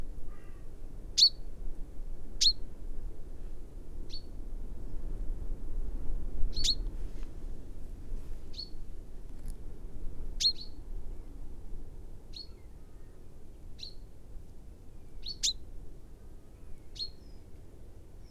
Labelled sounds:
Common Chaffinch (Fringilla coelebs)
- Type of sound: call
- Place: Ryedale (near West Lutton), North Yorkshire, England, United Kingdom
- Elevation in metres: 100
- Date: 2015-01-24 07:45